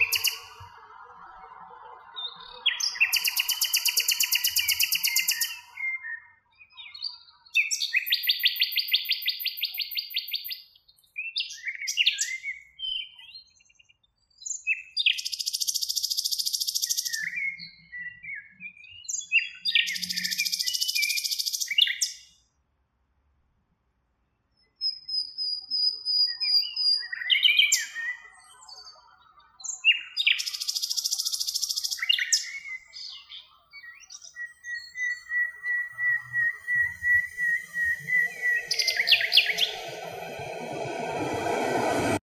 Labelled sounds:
Common Nightingale (Luscinia megarhynchos)
- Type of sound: song